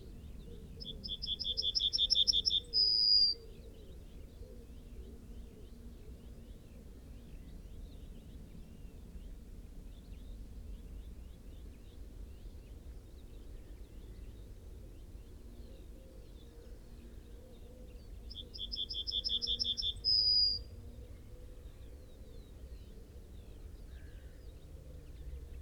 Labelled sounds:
Yellowhammer (Emberiza citrinella)
- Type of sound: song